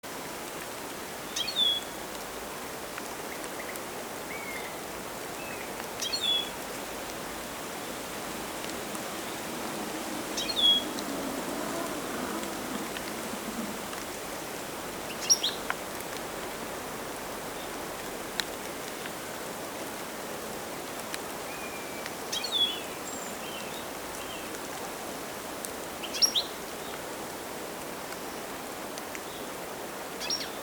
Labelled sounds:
European Goldfinch (Carduelis carduelis)
- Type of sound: call
- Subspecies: volgensis
- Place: Staroye Kotyakovo, Batyrevskiy rayon, Chuvash Republic, Russian Federation
- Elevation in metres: 90
- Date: 2014-07-26 17:00